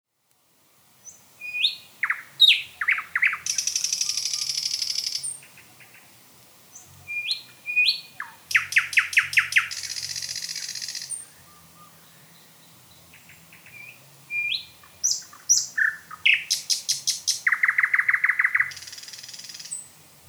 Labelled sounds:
Thrush Nightingale (Luscinia luscinia)
- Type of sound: song
- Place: Lindholm Hoved, Mossø, Ry, Skanderborg Municipality, Central Denmark Region, Denmark
- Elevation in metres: 20
- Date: 2006-06-18 00:30